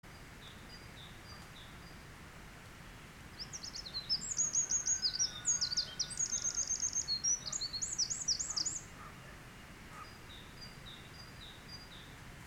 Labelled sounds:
Eurasian Wren (Troglodytes troglodytes)
- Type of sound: song
- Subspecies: hyrcanus
- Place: Lerik, Lerik, Ardabil Province, Azerbaijan
- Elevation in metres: 1000
- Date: 2019-04-01 07:30